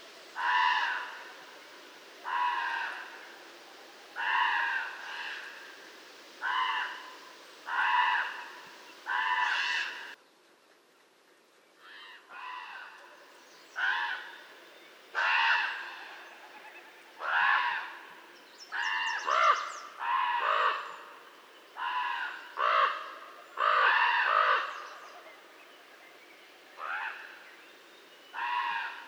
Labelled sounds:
Northern Raven (Corvus corax)
- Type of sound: call